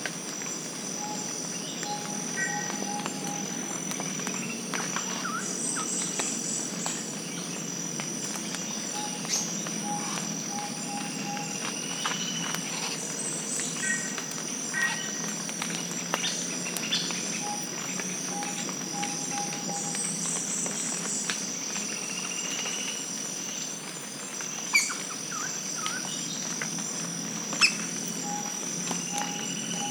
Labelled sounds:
Checker-throated Woodpecker (Chrysophlegma mentale)
- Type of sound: call, song
- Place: Johor, Panti Forest Reserve, Bunker Trail, c.1km, Malaysia
- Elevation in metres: 30
- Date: 2012-12-03 07:25
- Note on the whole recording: Mostly calls, but one song phrase on this cut at about 28 seconds. Three birds calling quietly whilst feeding in Macaranga trees. Same birds as on XC114366